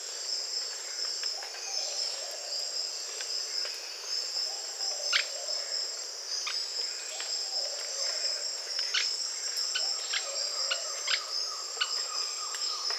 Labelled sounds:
Ochre-bellied Flycatcher (Mionectes oleagineus)
- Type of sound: song